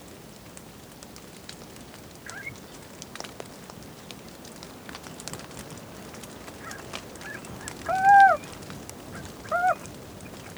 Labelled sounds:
Little Owl (Athene noctua)
- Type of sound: call